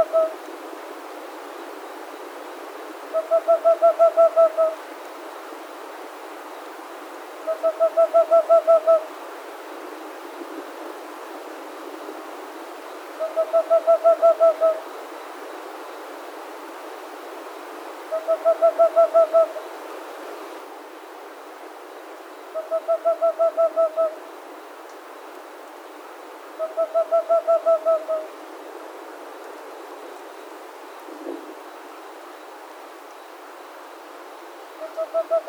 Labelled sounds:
Whiskered Screech Owl (Megascops trichopsis)